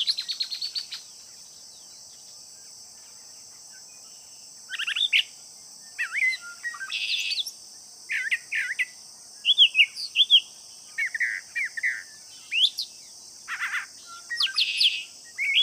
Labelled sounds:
Brown Thrasher (Toxostoma rufum)
- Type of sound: song